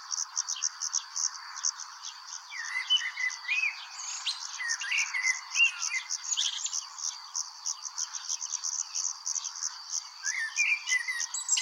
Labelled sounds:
Common Blackbird (Turdus merula)